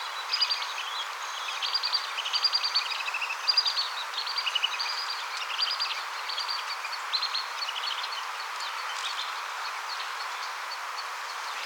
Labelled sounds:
Pygmy Nuthatch (Sitta pygmaea)
- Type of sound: call